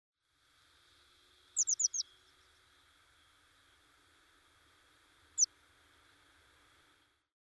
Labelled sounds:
Buff-bellied Pipit (Anthus rubescens)
- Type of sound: flight call
- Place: Fiesta Island, San Diego, California, United States
- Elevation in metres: 0
- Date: 2012-11-27 07:39